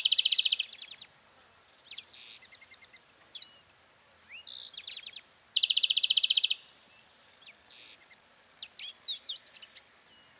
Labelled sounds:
Rufous-winged Sparrow (Peucaea carpalis)
- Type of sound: song